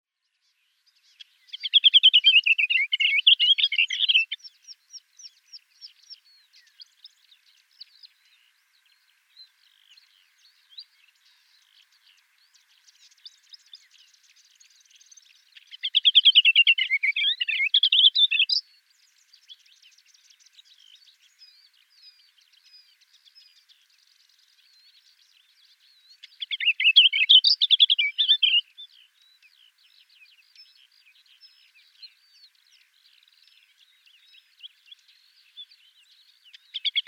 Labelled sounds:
Booted Warbler (Iduna caligata)
- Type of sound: song
- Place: Ciemupe, Ogres novads, Latvia
- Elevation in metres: 20
- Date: 2012-06-13 07:00
- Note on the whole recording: The recording was made for additional documentation of the first record of Booted Warbler in Latvia (several pairs of this species were found breeding in two separate areas simultaneously in 2012). File was heavily filtered to exclude background noise of train and highway traffic